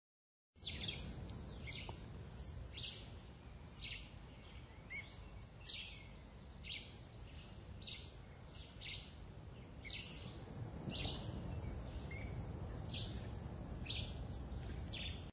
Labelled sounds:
Yellow-green Vireo (Vireo flavoviridis)
- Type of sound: song
- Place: San Patricio, Cihuatlán, Jalisco, Mexico
- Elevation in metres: 50
- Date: 2020-04-17 08:30